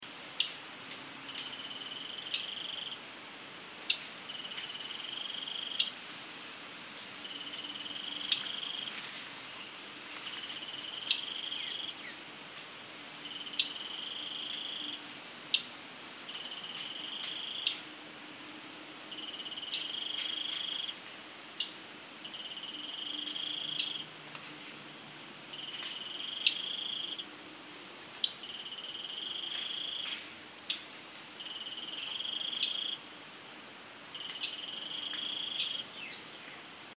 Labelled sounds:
Orange-billed Sparrow (Arremon aurantiirostris)
- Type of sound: call
- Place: La Selva biological station, Heredia, Costa Rica
- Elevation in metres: 60
- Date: 2019-01-31